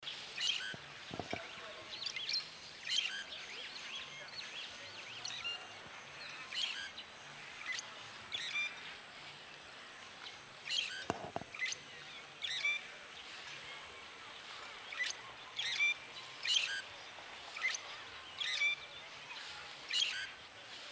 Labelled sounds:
Grey-backed Fiscal (Lanius excubitoroides)
- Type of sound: song
- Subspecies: excubitoroides
- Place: Jinja, Busoga District, Uganda
- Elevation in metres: 1170
- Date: 2010-07-04 11:17